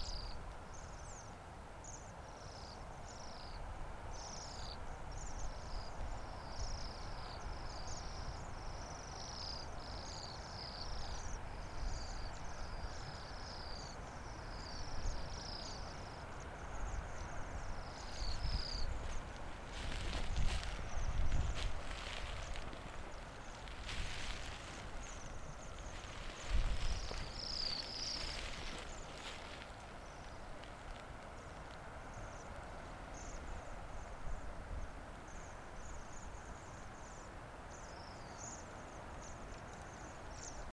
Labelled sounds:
Bohemian Waxwing (Bombycilla garrulus)